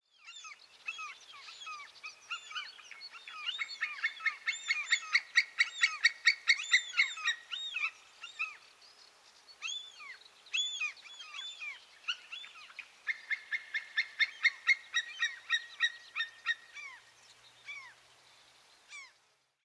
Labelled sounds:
White-tailed Eagle (Haliaeetus albicilla)
- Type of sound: flight call
- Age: adult
- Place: Skåraviken, Nyköping Municipality, Södermanlands län, Sweden
- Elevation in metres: 20
- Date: 2022-06-07
- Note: También llamada de alarma de gaviota cana. Grabado en un bosquete en zona abierta cerca de una gran laguna